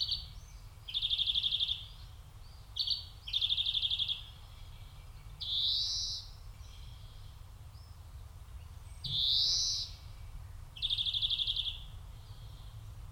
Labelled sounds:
European Greenfinch (Chloris chloris)
- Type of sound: song